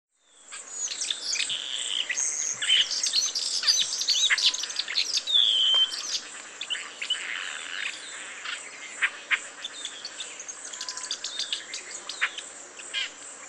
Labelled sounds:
Thick-billed Weaver (Amblyospiza albifrons)
- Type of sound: song
- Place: Shakawe River Lodge area, Botswana
- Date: 2016-11-19 16:00